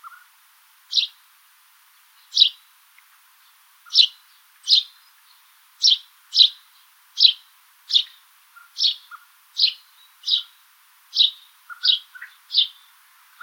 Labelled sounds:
Eurasian Tree Sparrow (Passer montanus)
- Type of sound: song